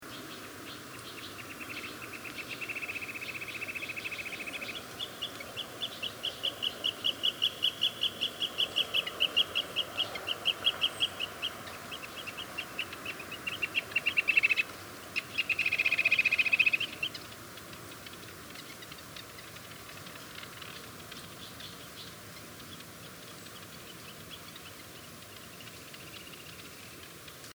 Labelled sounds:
Wrentit (Chamaea fasciata)
- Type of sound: song
- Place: Moraga, Contra Costa County, California, United States
- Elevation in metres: 160
- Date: 2020-01-17 09:00
- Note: Two birds singing, quiet calls follow. Edited in Audacity, high pass filter and notch filter